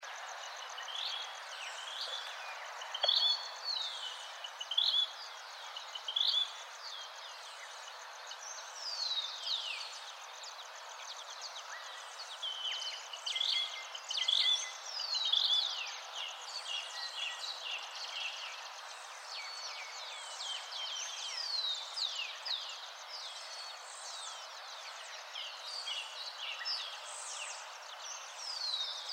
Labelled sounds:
Vermilion Flycatcher (Pyrocephalus obscurus)
- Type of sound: dawn song
- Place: Monterrico, Lima, Lima dept, Peru
- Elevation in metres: 20
- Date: 2010-01-30 05:45
- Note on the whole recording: Natural dawn song from an unseen bird before dawn in urban neighborhood. Probably performing butterfly song flight